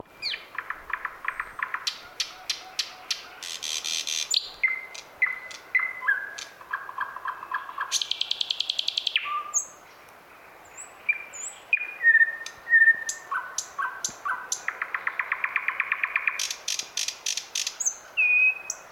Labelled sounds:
Thrush Nightingale (Luscinia luscinia)
- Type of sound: song
- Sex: male
- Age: adult
- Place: Haeska, Haapsalu City, Lääne maakond, Estonia
- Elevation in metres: 10
- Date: 2022-05-21 06:30